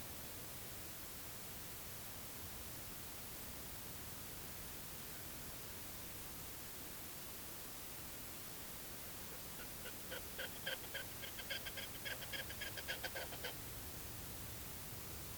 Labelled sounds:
Magellanic Snipe (Gallinago magellanica)